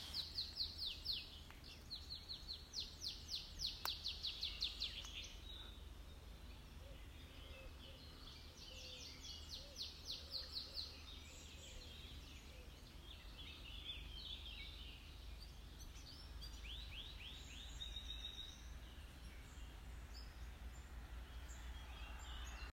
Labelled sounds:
Atlantic Canary (Serinus canaria)
- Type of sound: song
- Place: Terceira Island, Açores, Portugal
- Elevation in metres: 110
- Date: 2019-07-06 08:30